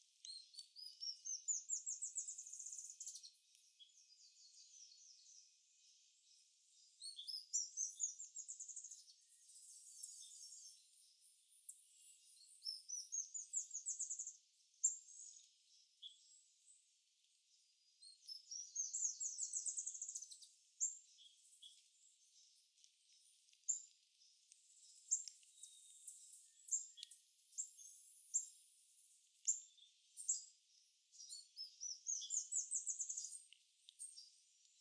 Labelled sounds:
Rufous-rumped Antwren (Euchrepomis callinota)
- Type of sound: call, song
- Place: Mindo (near San Carlos), Cantón San Miguel de Los Bancos, Pichincha, Ecuador
- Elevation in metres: 1500
- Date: 2023-08-21 09:00
- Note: 2 ind. (pair?) in mixed-species flock; two vocalizations: a frequent, single loud, short, high-frequency call note (7-8kHz), followed by loud typical song